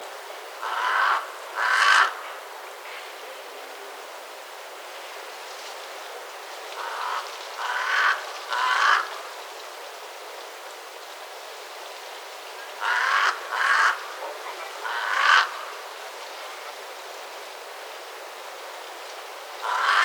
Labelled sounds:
Brown-necked Raven (Corvus ruficollis)
- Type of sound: call
- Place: Wadi El Gemal National Park, Red Sea Governate, Egypt
- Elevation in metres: 10
- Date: 2013-07-29 10:42
- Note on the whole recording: single bird calling from a palm tree